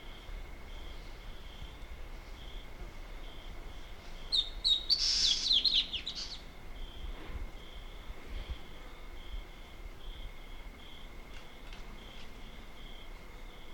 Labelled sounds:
Streak-headed Antbird (Drymophila striaticeps)
- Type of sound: song